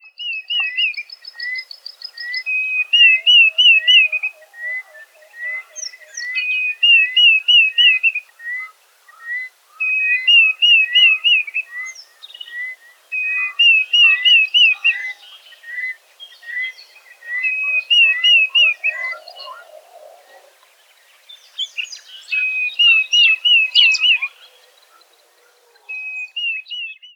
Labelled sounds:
Diederik Cuckoo (Chrysococcyx caprius)
- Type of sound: call
- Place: JB Marks Local Municipality, Southern DC, North West, South Africa
- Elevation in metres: 1500
- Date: 2019-10-25 06:00